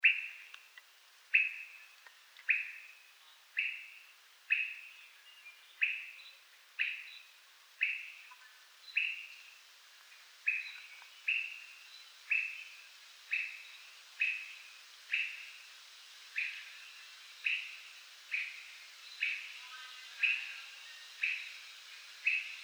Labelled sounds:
Swainson's Thrush (Catharus ustulatus)
- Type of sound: call
- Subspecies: swainsoni
- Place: Heather-Dina Provincial Park, near Mackenzie, British Columbia, Canada
- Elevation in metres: 700
- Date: 2014-06-20 21:37
- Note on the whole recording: call series near dark